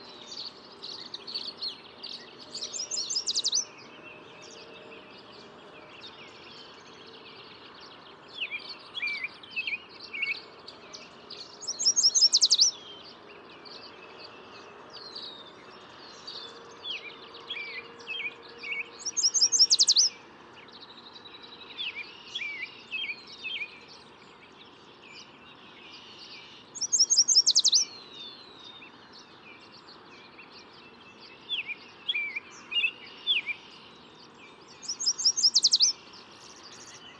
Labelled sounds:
American Yellow Warbler (Setophaga aestiva)
- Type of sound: song